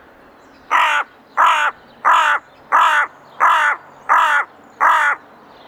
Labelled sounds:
Hooded Crow (Corvus cornix)
- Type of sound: call
- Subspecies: cornix
- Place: Berlin-Kreuzberg, Mariannenplatz, Germany
- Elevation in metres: 40
- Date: 2024-04-10 06:20